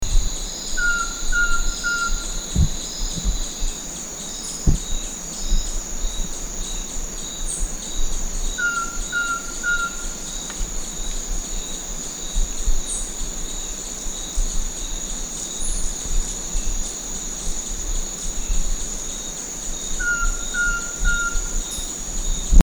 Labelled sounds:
East Brazilian Pygmy Owl (Glaucidium minutissimum)
- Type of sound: song
- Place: Estação Veracruz, Porto Seguro, BA, Brazil
- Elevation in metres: 70
- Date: 2012-10-18 17:00
- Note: FNJV 29834 - Casa da Floresta